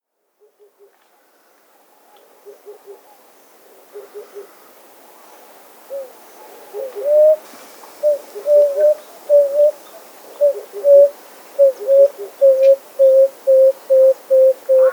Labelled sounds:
Black-billed Wood Dove (Turtur abyssinicus)
- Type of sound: song
- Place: Bolola, Cacheu, Guinea-Bissau
- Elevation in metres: 10
- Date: 2020-01-20 10:37